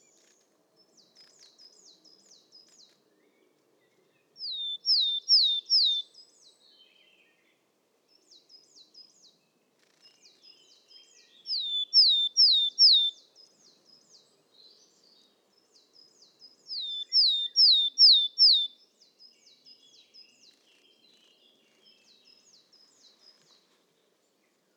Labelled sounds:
Willow Tit (Poecile montanus)
- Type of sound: song